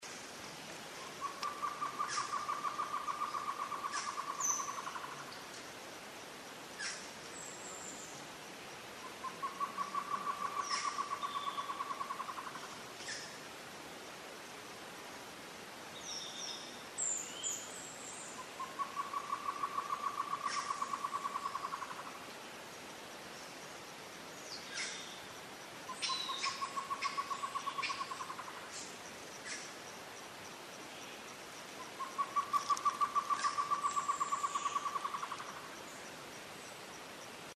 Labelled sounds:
Great Antshrike (Taraba major)
- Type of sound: song
- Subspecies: transandeanus
- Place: Hacienda La Clementina, Los Ríos, Ecuador
- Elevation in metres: 50
- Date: 2011-07-06 10:30